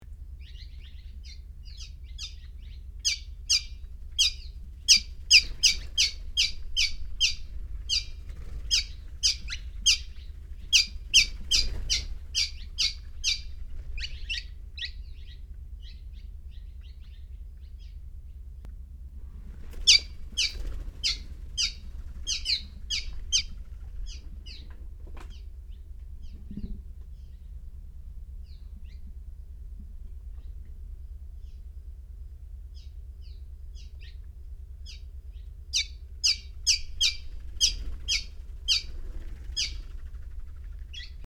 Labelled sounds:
Cave Swallow (Petrochelidon fulva)
- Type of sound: call
- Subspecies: pallida
- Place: Culberson County, Texas, United States
- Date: 2009-05-14 20:00